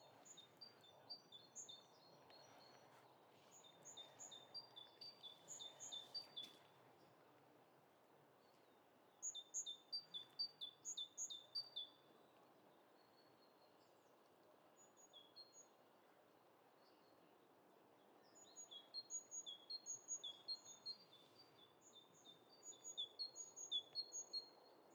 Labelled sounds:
Great Tit (Parus major)
- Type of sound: song
- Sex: male
- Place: Helgøya, Ringsaker, Hedmark, Norway
- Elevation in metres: 280
- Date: 2024-03-23 13:07